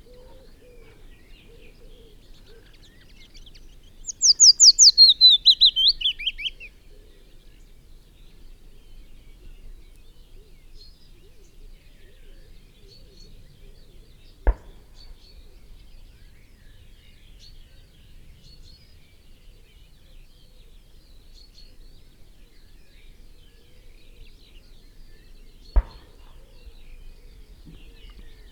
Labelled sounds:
Willow Warbler (Phylloscopus trochilus)
- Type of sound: song